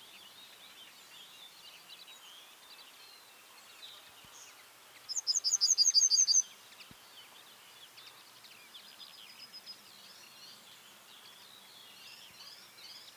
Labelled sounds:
Yellowhammer (Emberiza citrinella)
- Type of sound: song